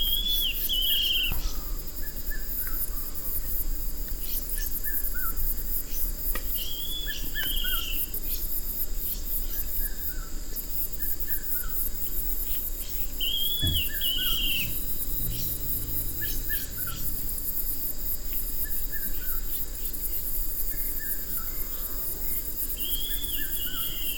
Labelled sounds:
Montane Nightjar (Caprimulgus poliocephalus)
- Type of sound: song